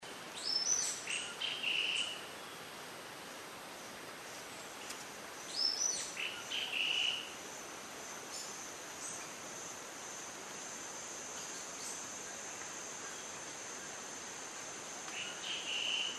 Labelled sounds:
Bronze-green Euphonia (Euphonia mesochrysa)
- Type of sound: song
- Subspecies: mesochrysa
- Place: Bosque Protector Colonso, Tena, Napo, Ecuador
- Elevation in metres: 1350
- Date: 2011-12-12 09:00